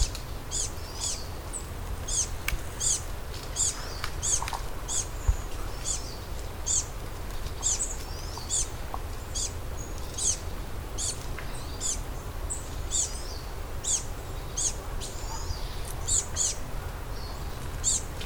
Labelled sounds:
Chestnut-backed Chickadee (Poecile rufescens)
- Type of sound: call